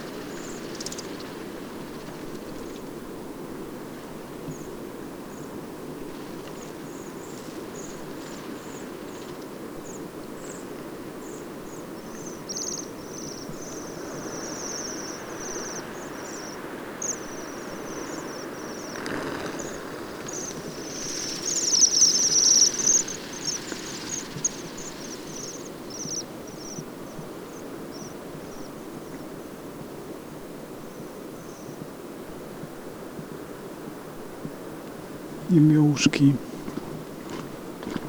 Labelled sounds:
Bohemian Waxwing (Bombycilla garrulus)
- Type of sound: call